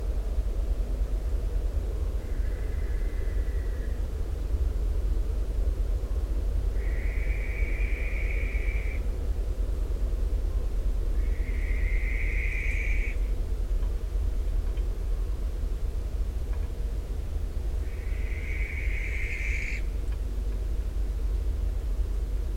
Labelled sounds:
Western Barn Owl (Tyto alba)
- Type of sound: call
- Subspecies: alba
- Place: North Norfolk District (near Northrepps), Norfolk, England, United Kingdom
- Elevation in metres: 50
- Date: 2020-04-12 02:00